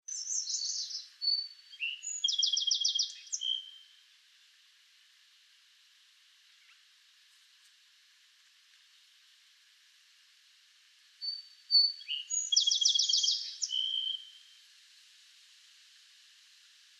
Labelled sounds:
Song Sparrow (Melospiza melodia)
- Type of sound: song
- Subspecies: montana
- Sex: male
- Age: adult
- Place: Lower Penstemon CG, South Hills, Idaho, United States
- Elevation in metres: 1900
- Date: 2018-06-13 15:24
- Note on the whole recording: individual no 1 recorded on this date; interval altered at 1:08; not seen, singing from low in marshy stream with willows and aspens